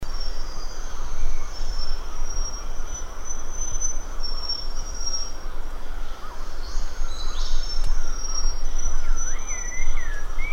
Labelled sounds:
Spotted Elachura (Elachura formosa)
- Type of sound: song
- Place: Eaglenest Wildlife Sanctuary, Arunachal Pradesh, India
- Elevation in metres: 1300
- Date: 2011-04-19 10:00